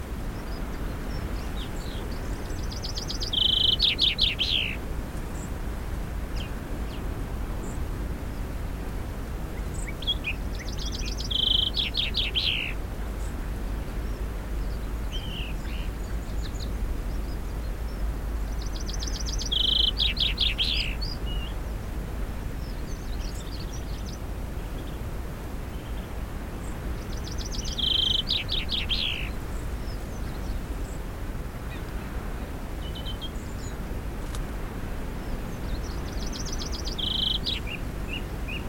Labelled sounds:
Common Chaffinch (Fringilla coelebs)
- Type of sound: song
- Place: Knockadoon Head, County Cork, Ireland
- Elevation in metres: 30
- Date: 2021-04-23 10:00